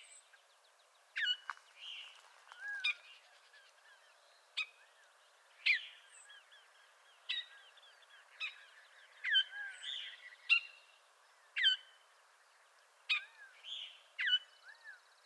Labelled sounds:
Bullock's Oriole (Icterus bullockii)
- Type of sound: dawn calling